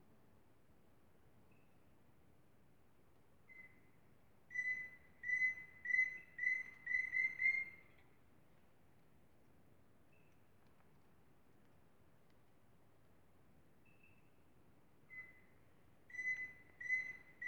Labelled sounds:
Chestnut-naped Antpitta (Grallaria nuchalis)
- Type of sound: song